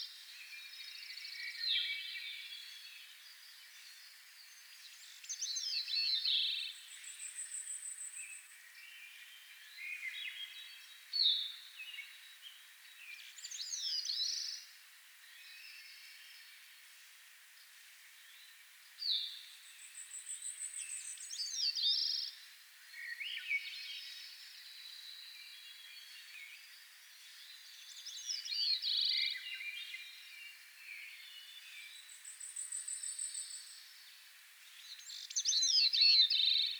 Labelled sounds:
Bicknell's Thrush (Catharus bicknelli)